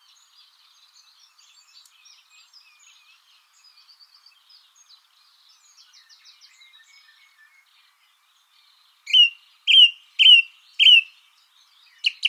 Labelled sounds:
Song Thrush (Turdus philomelos)
- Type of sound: song